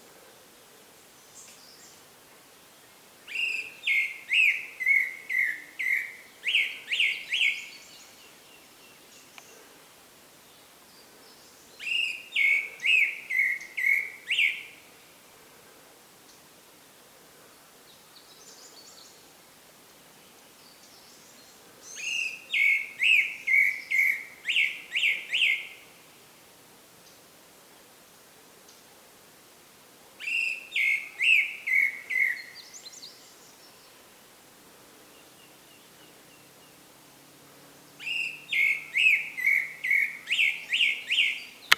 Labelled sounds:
Comoros Thrush (Turdus bewsheri)
- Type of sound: song